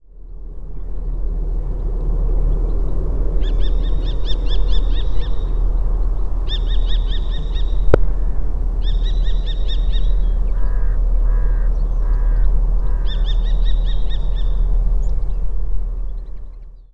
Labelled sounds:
Common Kestrel (Falco tinnunculus)
- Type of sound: call
- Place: Bonchurch Down (near Ventnor), Isle of Wight, England, United Kingdom
- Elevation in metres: 160
- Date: 2022-04-10 08:00